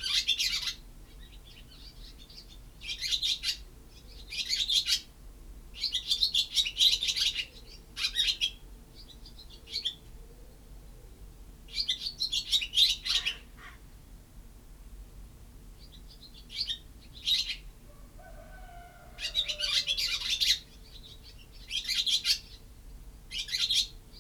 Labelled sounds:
Barn Swallow (Hirundo rustica)
- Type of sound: call